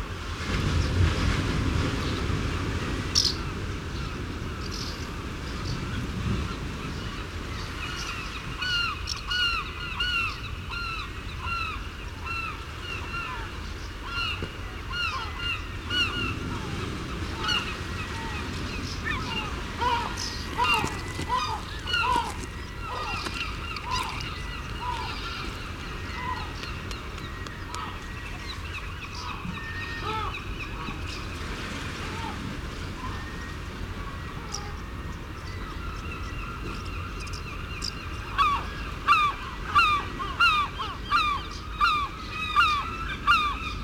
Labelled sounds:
Common House Martin (Delichon urbicum)